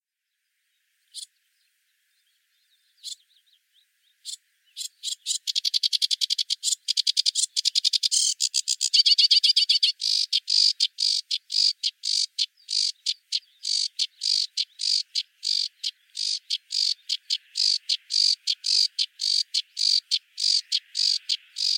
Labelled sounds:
Sedge Warbler (Acrocephalus schoenobaenus)
- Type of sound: song
- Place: Fieler Moor-West, Dithmarschen, Schleswig-Holstein, Germany
- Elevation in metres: 0
- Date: 2012-06-11